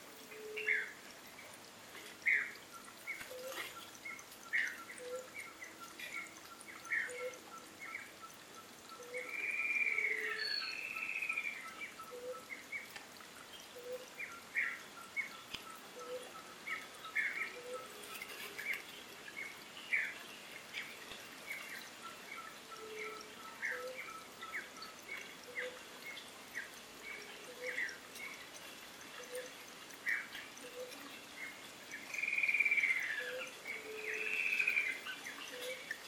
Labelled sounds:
Olivaceous Elaenia (Elaenia mesoleuca)
- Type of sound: call
- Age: adult
- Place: Taquaral de Goiás, Taquaral de Goiás, Goiás, Brazil
- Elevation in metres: 750
- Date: 2022-07-24 9:18